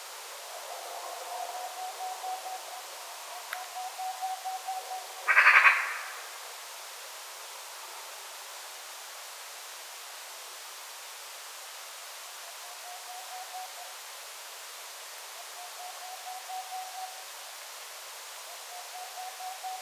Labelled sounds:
Boreal Owl (Aegolius funereus)
- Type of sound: song